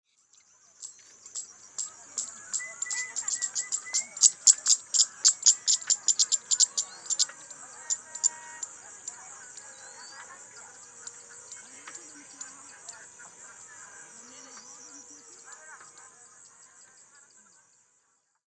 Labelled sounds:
Madagascar Cisticola (Cisticola cherina)
- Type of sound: song
- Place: La Mangrove, Toliara, Madagascar
- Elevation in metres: 0
- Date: 2015-11-08 06:55